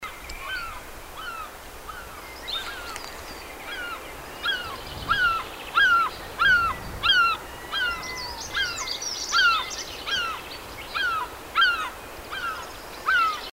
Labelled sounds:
European Herring Gull (Larus argentatus)
- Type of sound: call
- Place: Blackness, Falkirk, Scotland, United Kingdom
- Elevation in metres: 0
- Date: 2013-05-12 06:30